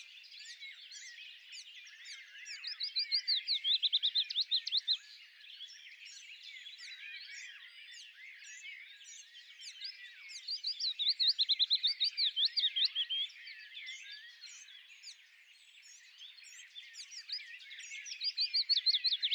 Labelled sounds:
Willow Warbler (Phylloscopus trochilus)
- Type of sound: song